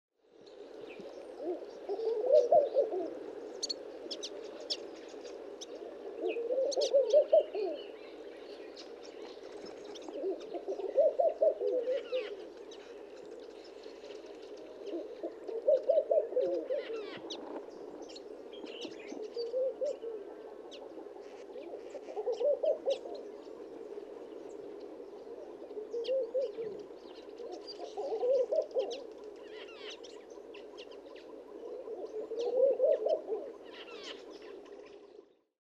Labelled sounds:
Laughing Dove (Spilopelia senegalensis)